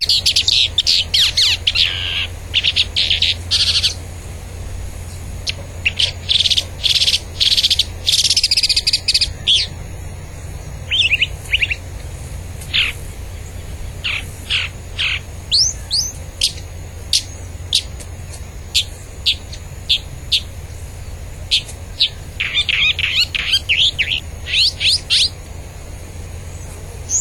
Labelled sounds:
White-banded Mockingbird (Mimus triurus)
- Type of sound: song
- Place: Corralitos-Salto, Uruguay
- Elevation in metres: 10
- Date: 2014-04-09 11:00